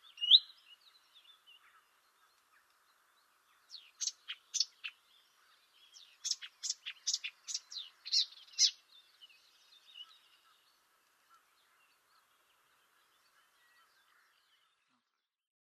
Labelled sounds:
Marsh Warbler (Acrocephalus palustris)
- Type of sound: song